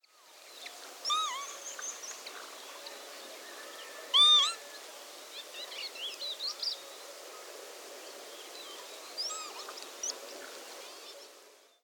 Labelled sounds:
Northern Lapwing (Vanellus vanellus)
- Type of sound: flight call
- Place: Castro Verde, Castro Verde, Beja, Portugal
- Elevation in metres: 240
- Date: 2020-01-01 12:30